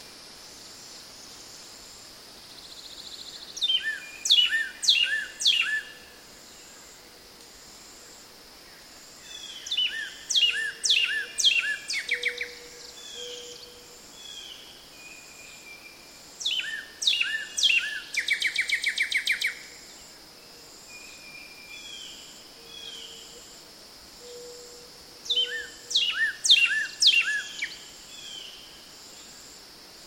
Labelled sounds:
Northern Cardinal (Cardinalis cardinalis)
- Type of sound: song
- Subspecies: floridanus
- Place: Townsend, McIntosh, Georgia, United States
- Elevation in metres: 6
- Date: 2013-06-04 10:00
- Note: Sound boosted to -6 dB. Calling in a tree perhaps 6 meters high in it. Call is slightly different than typical for this species in this part of the country